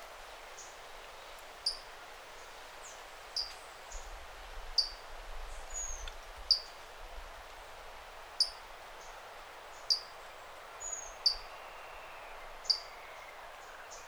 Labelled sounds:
Flavescent Warbler (Myiothlypis flaveola)
- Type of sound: canto/chamado